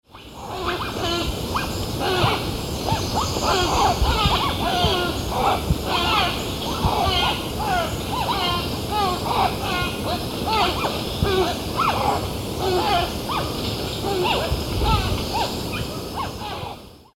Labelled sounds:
Russet-backed Oropendola (Psarocolius angustifrons)
- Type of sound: begging call, begging calls
- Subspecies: alfredi
- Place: Morona-Santiago: w-slope Cord. de Cutucú, Ecuador
- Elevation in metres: 1360
- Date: 2002-08-24 11:15